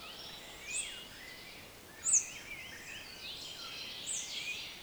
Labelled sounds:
Hawfinch (Coccothraustes coccothraustes)
- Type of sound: call
- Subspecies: coccothraustes
- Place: Vác, Vác District, Pest County, Hungary
- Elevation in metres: 320
- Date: 2012-03-18 05:30